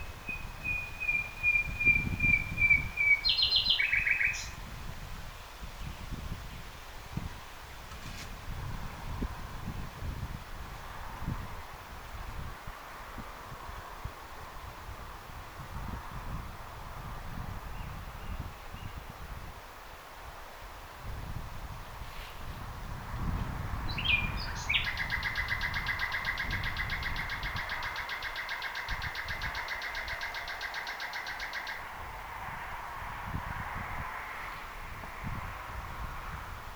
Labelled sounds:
Common Nightingale (Luscinia megarhynchos)
- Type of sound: song
- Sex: male
- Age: adult
- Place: Uppsala, Uppsala, Uppsala län, Sweden
- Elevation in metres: 30
- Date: 2022-06-13 00:30
- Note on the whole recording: Heavy wind